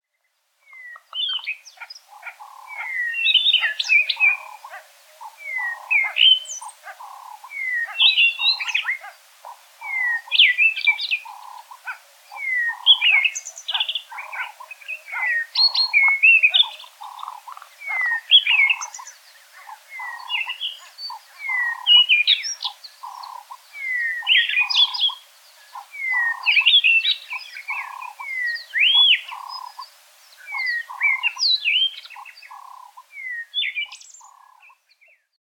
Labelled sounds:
Cape Robin-Chat (Cossypha caffra)
- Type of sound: song
- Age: adult
- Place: JB Marks Local Municipality (near Buffelsvallei), Southern DC, North West, South Africa
- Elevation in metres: 1500
- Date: 2021-09-01 05:30
- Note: Calling from thorn trees on hillside